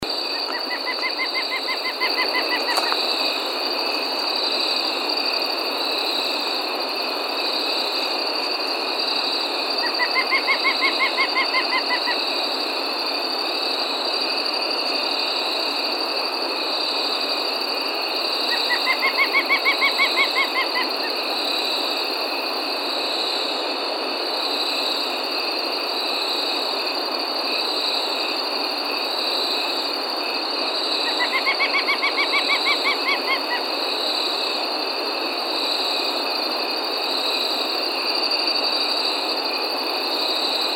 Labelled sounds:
Koepcke's Screech Owl (Megascops koepckeae)
- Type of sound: song
- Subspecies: hockingi
- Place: Pariahuanca, below town near bridge, Junin dept., Peru
- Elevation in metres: 1900
- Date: 2008-06-12 18:35
- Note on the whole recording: Response to playback by a new individual. From upslope (>50m away) from copse of trees near chacra. Bird not seen, but sounded low in vegetation